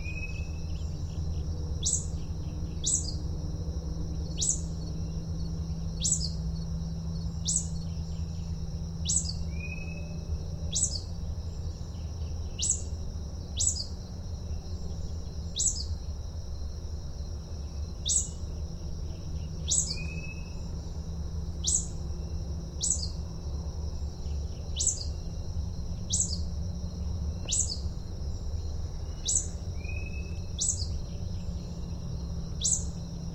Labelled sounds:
Black-chested Sparrow (Peucaea humeralis)
- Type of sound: call
- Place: CAmino a los limones Tlayecac Morelos, Mexico
- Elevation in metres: 1400
- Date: 2016-07-13 06:30
- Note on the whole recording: wildtronics mono amplified DR05 TRIPOD DAWN CALL